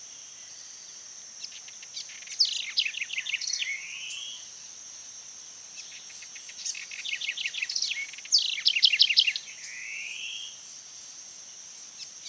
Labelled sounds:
House Wren (Troglodytes aedon)
- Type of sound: song
- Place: Victoria, Entre Ríos, Argentina
- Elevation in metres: 10
- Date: 2017-11-29 10:00